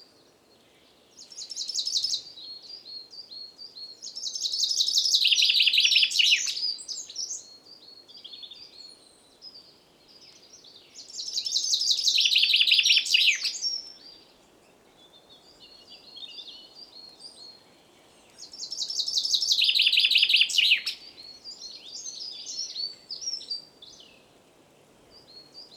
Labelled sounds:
Common Chaffinch (Fringilla coelebs)
- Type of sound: song